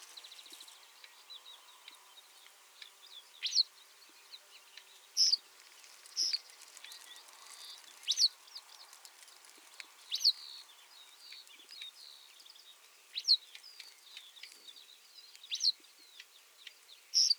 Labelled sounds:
Bluethroat (Luscinia svecica)